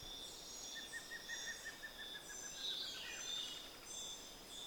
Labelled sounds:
Plain Antvireo (Dysithamnus mentalis)
- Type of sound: song
- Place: TCU Research Station, Costa Rica
- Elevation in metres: 700
- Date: 2011-03-18 05:45
- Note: Primary forest, unseen bird